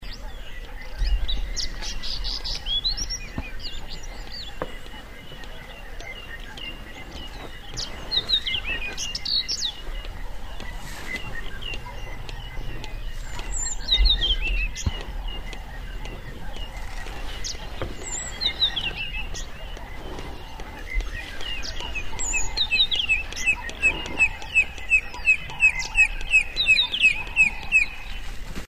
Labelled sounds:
Red-crested Korhaan (Lophotis ruficrista)
- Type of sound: call
- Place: Mashatu Game Reserve, Botswana
- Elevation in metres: 588
- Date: 2009-02-16 06:15